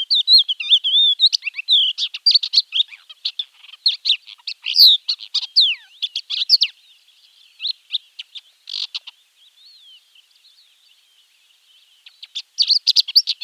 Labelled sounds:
Thekla's Lark (Galerida theklae)